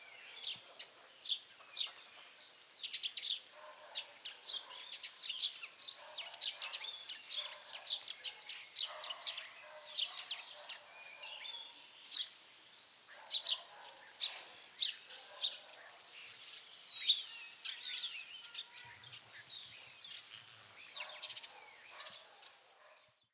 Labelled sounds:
Eurasian Tree Sparrow (Passer montanus)